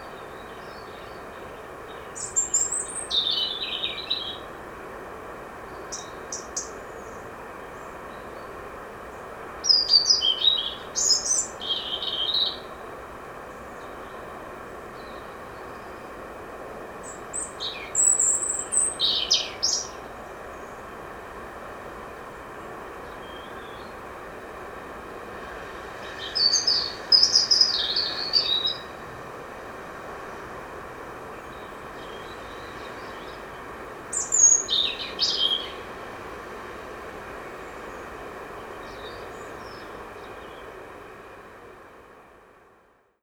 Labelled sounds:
European Robin (Erithacus rubecula)